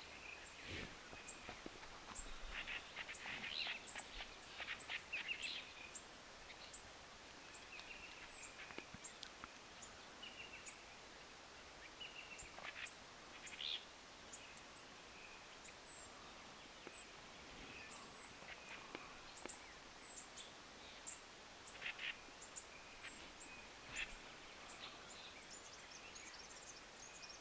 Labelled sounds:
Cape Batis (Batis capensis)
- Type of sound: call